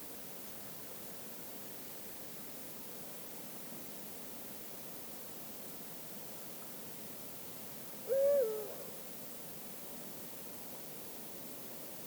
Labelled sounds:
Eurasian Eagle-Owl (Bubo bubo)
- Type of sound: song